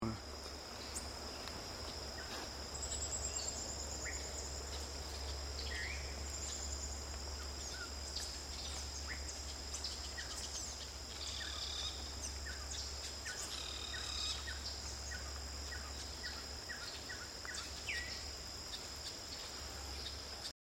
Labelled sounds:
Olivaceous Piculet (Picumnus olivaceus)
- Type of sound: song
- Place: Lancetilla Botanical Garden access road, about 150 m from the highway., Honduras
- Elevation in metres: 30
- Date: 2014-01-19 07:00